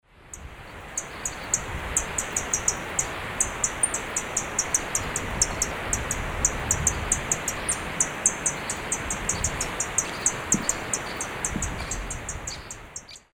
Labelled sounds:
Tumbes Sparrow (Rhynchospiza stolzmanni)
- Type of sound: call
- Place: Loja: 'Reserva Jorupe' ca. 4 km E Macará, Ecuador
- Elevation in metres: 500
- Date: 1997-09-11